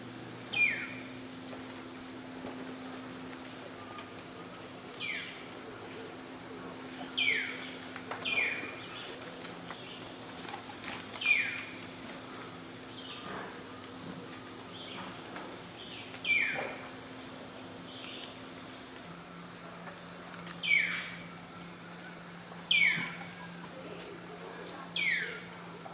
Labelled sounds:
Buff-throated Woodcreeper (Xiphorhynchus guttatus)
- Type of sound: call
- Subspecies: guttatoides
- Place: Condomínio Mansões do Araguaia - Nova Crixás, Goiás, Brazil
- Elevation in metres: 240
- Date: 2023-10-14 7:14